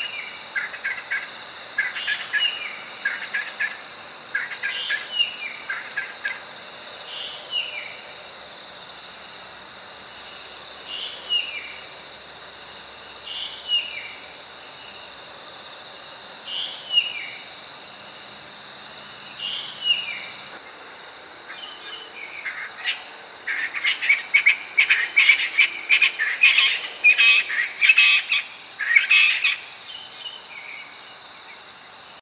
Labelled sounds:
Natal Spurfowl (Pternistis natalensis)
- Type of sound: song